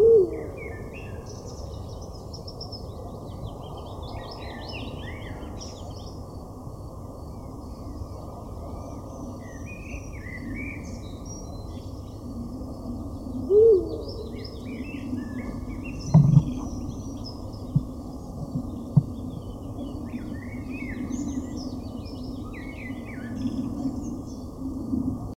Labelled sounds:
Eurasian Eagle-Owl (Bubo bubo)
- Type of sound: song